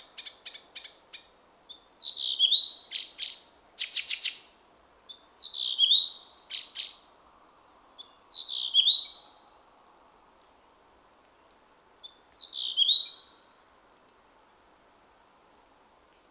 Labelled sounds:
Blyth's Reed Warbler (Acrocephalus dumetorum)